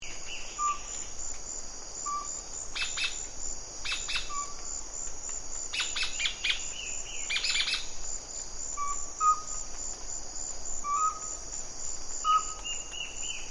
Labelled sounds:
Rusty-belted Tapaculo (Liosceles thoracicus)
- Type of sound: call, song
- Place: Manu Learning Center, Madre de Dios, Peru
- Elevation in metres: 500
- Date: 2011-07-13 08:35
- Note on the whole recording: Extended cut of duetting (countersinging?), barking and chup calls. Playback was used briefly before start of XC123257 - this cut is a continuation of that track. Habitat is advanced secondary forest